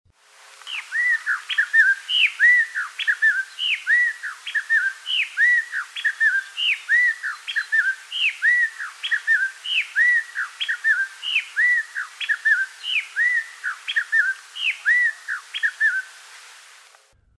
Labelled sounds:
Yellow-tailed Oriole (Icterus mesomelas)
- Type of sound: song
- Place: Mombacho, Nicaragua
- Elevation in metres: 300